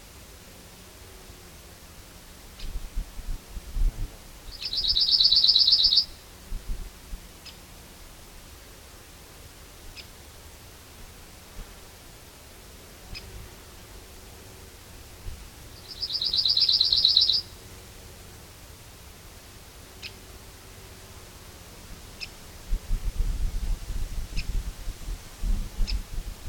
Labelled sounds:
Cirl Bunting (Emberiza cirlus)
- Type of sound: song